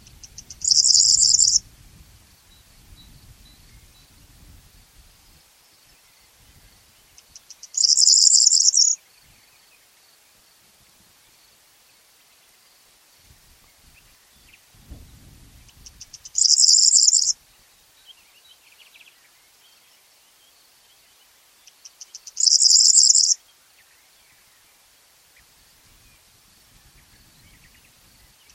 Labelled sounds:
Corn Bunting (Emberiza calandra)
- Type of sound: song